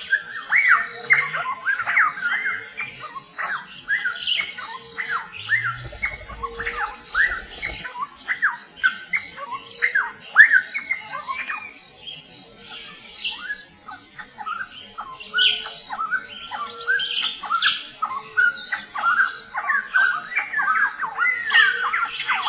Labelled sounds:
Rufous-backed Wren (Campylorhynchus capistratus)
- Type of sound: song